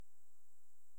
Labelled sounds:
Dark Bush-cricket (Pholidoptera griseoaptera)
- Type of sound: calling song
- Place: Vaals, Vijlen, Groenenweg, Netherlands
- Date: 2017-09-16 03:30